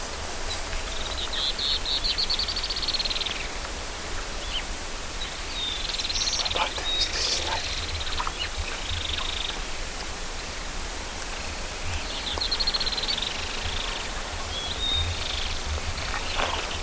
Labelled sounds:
Many-striped Canastero (Asthenes flammulata)
- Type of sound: song
- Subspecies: taczanowskii
- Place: Calla Calla pass, Leymebamba, Peru
- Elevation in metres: 3600
- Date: 2014-05-17 09:30
- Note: Seen very briefly flying from one spot to another in heavy grasses on the west side of the pass